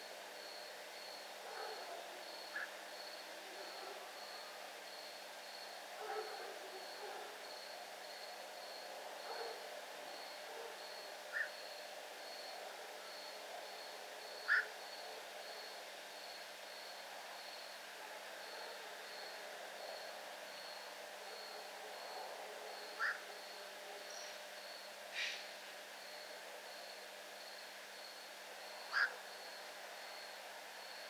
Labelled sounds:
Black-crowned Night Heron (Nycticorax nycticorax)
- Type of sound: flight call, nocturnal flight call
- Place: Aljarafe (near Sanlúcar la Mayor), Sevilla, Andalucía, Spain
- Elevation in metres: 140
- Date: 2024-03-13 23:45
- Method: in the hand